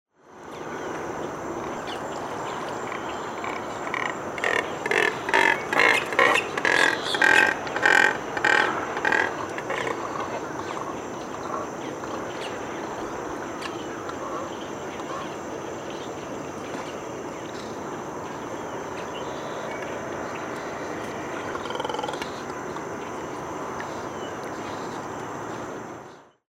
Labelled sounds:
Double-crested Cormorant (Nannopterum auritum)
- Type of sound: call, flight call
- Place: Wakodahatchee Wetlands, Palm Beach County, Florida, United States
- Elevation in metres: 10
- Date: 2014-07-11 19:40
- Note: carrying stick to nest, called in flight and then one of the pair on nest called